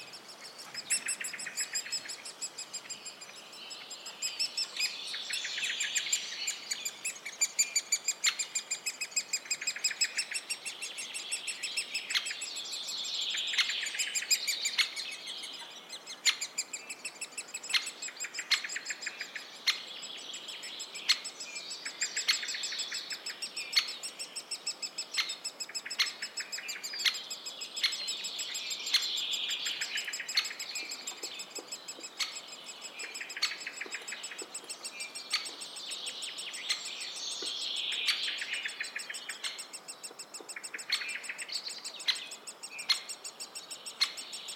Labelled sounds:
Great Spotted Woodpecker (Dendrocopos major)